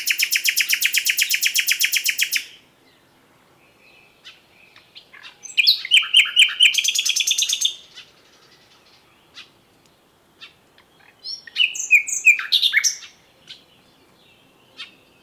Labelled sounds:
Common Nightingale (Luscinia megarhynchos)
- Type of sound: song